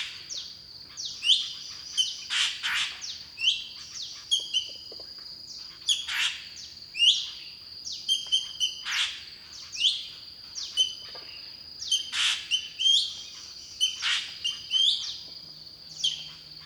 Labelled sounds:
Hair-crested Drongo (Dicrurus hottentottus)
- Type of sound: song